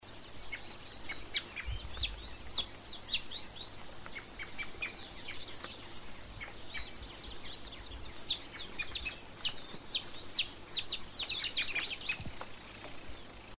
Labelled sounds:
Common Bush Tanager (Chlorospingus flavopectus)
- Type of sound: dawn song
- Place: ECOAN Lodge, Abra Patricia, San Martin, Peru
- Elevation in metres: 2200
- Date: 2006-06-01 06:00